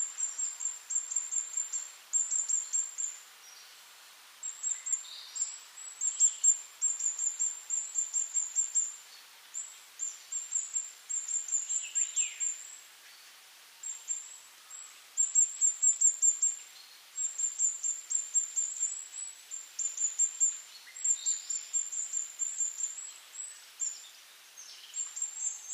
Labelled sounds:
Common Firecrest (Regulus ignicapilla)